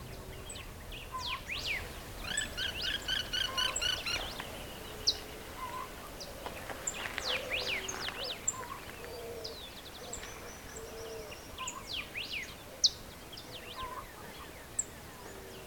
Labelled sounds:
White Woodpecker (Melanerpes candidus)
- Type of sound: call
- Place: Mina Clavero, Córdoba, Argentina
- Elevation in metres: 900
- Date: 2021-10-10 09:13
- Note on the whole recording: Caminos adyacentes al "Camino la Gloria" a 3 km al Oeste del Arroyo los Sauces Roads adjacent to "Camino la Gloria" 3 km West of Arroyo los Sauces